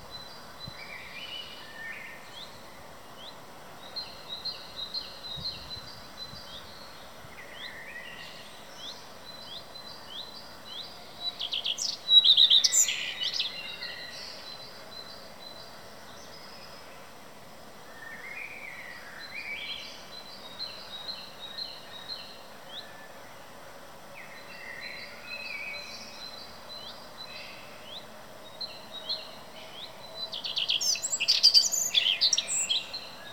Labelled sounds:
Common Redstart (Phoenicurus phoenicurus)